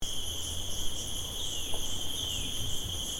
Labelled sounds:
Golden-faced Tyrannulet (Zimmerius chrysops)
- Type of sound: song
- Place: Andes, Heliconia, Antioquia, Colombia
- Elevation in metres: 1900
- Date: 2017-07-02 08:30